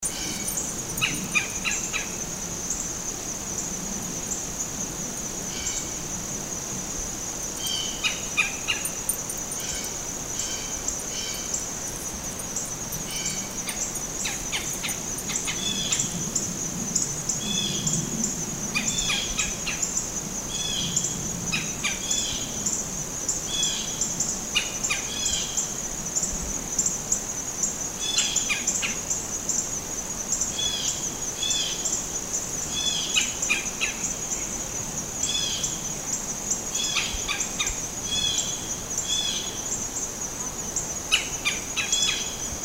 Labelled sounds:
Red-bellied Woodpecker (Melanerpes carolinus)
- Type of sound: call
- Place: Knoxville, Tennessee, United States
- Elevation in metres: 300
- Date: 2010-09-30
- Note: Dog collar tinkling a bit at the begining